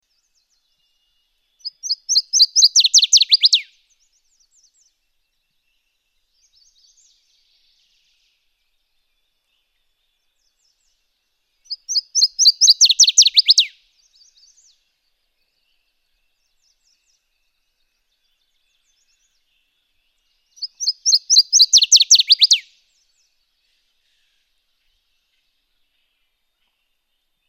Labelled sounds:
Northern Waterthrush (Parkesia noveboracensis)
- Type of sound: song
- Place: Moscovic Road, Aroostook Co., Maine, United States
- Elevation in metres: 230
- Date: 2011-05-29 09:00